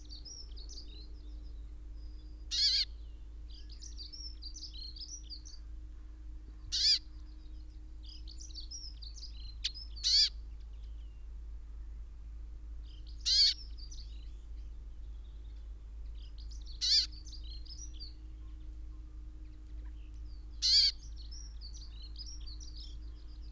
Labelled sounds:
Brambling (Fringilla montifringilla)
- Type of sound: call
- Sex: male
- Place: Ryedale (near West Lutton), North Yorkshire, England, United Kingdom
- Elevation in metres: 100
- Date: 2014-03-11 7:32
- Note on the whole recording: Brambling call ... not filtered ... parabolic